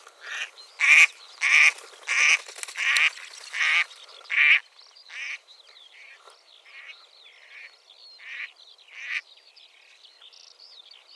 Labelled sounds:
Mallard (Anas platyrhynchos)
- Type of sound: flight call
- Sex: female
- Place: Gmina Hańsk (near Wojciechów), włodawski, lubelskie, Poland
- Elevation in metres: 160
- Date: 2019-03-20 09:00